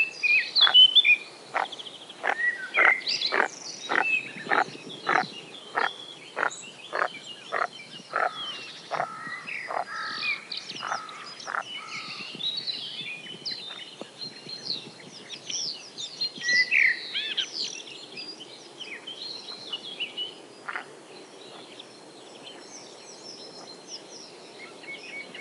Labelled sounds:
Common Merganser (Mergus merganser)
- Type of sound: flight call